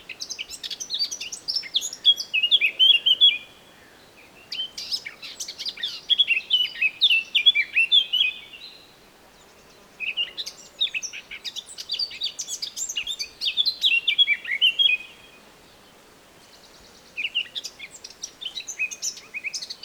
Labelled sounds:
Eurasian Blackcap (Sylvia atricapilla)
- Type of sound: song